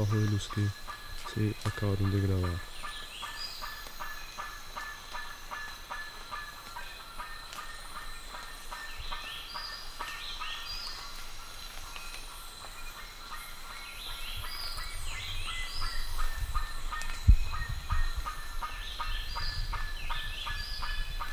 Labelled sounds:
Cauca Guan (Penelope perspicax)